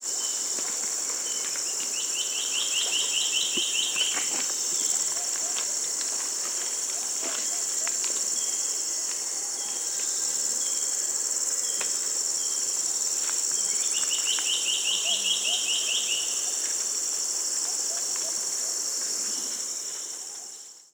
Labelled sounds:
Blyth's Paradise Flycatcher (Terpsiphone affinis)
- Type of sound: call
- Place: Borneo Rainforest Lodge, Danum Valley, Sabah, Borneo, Malaysia
- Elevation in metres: 150
- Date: 2013-12-25 08:40